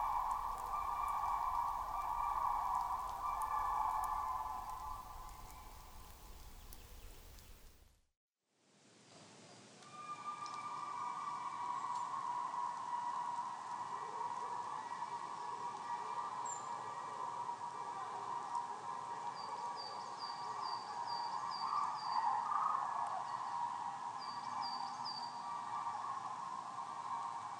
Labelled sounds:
Common Crane (Grus grus)
- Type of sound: song